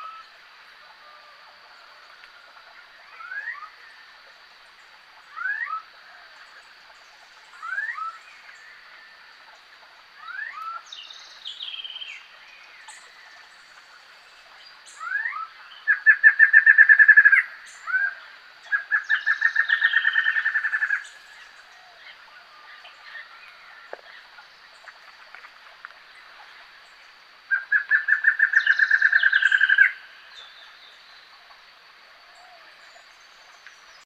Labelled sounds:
Lined Antshrike (Thamnophilus tenuepunctatus)
- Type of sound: song